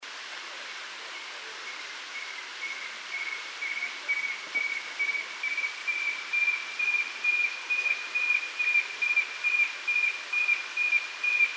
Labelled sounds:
Eared Quetzal (Euptilotis neoxenus)
- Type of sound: song
- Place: Cerro Cinco Millas, near Madera, Chihuahua, Mexico
- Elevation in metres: 2300
- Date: 2013-08-10 08:03
- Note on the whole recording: 5th recording of this individual; RPB